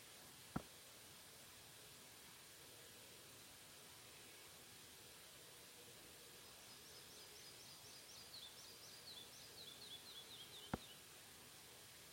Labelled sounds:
Red-breasted Flycatcher (Ficedula parva)
- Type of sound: song